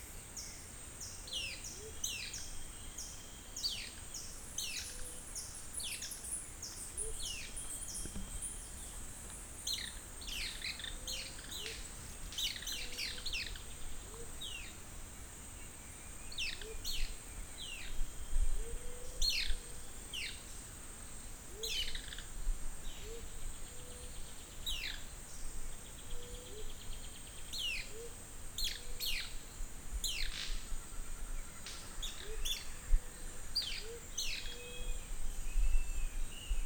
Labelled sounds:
Golden-collared Manakin (Manacus vitellinus)
- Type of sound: song